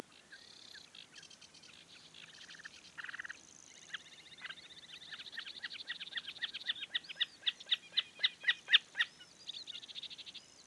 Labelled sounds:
Common Snipe (Gallinago gallinago)
- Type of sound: call, song
- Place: Lawki Swamp, Biebrza NP, Gm. Trzcianne, moniecki, podlaskie, Poland
- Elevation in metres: 100
- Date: 2020-05-20 6:30